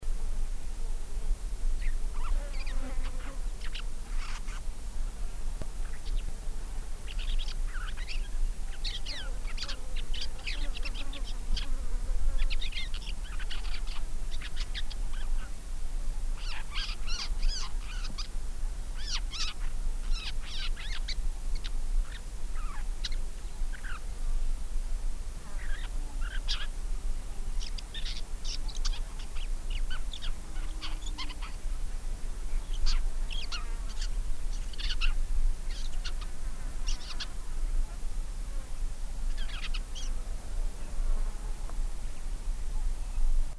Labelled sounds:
Red-backed Shrike (Lanius collurio)
- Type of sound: subsong
- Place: Arba Minch, Gamo Gofa, Southern Nations, Nationalities, and People's Region, Ethiopia
- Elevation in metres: 1400
- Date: 2011-11-14 13:33
- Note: This was very soft singing, sound file boosted by 10 dB